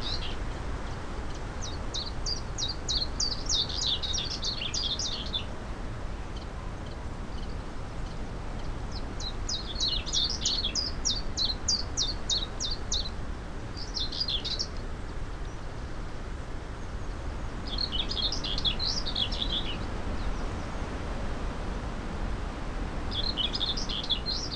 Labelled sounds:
Common Chiffchaff (Phylloscopus collybita)